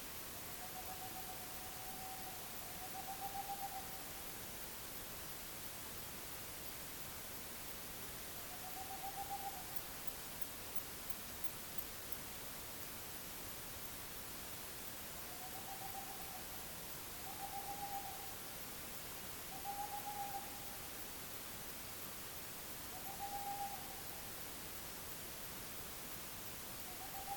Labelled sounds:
Boreal Owl (Aegolius funereus)